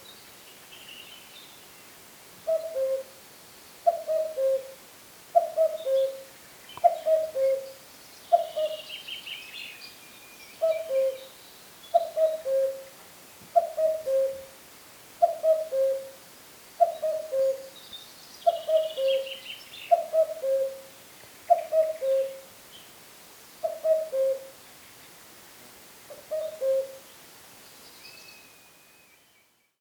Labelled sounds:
Common Cuckoo (Cuculus canorus)
- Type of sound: song